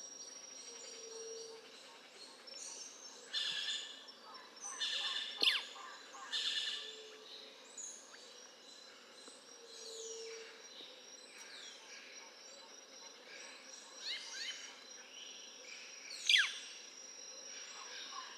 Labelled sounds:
Ivory-billed Woodcreeper (Xiphorhynchus flavigaster)
- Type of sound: call
- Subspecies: mentalis
- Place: Tecuitata (pueblo), Nayarit, Mexico
- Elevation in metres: 500
- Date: 2019-04-27 06:21
- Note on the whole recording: sharp single call notes at widely spaced intervals, including start, 1:25, 3:42, 4:01, 6:26 (soft), and 8:48; call like XC 232371; softer call type at, e.g., 1:35, 7:40, 7:57, 8:45